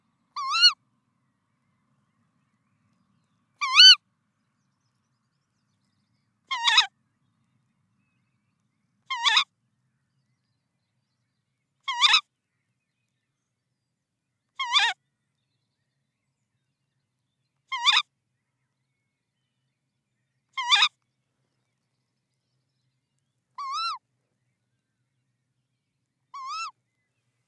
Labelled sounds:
Tawny Owl (Strix aluco)
- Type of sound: call
- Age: adult
- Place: near Hessay, York, England, United Kingdom
- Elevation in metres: 20
- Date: 2021-03-25 05:00
- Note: keewick, probable female from observation of pair; very close, mic next to bird by tree cavity. unprocessed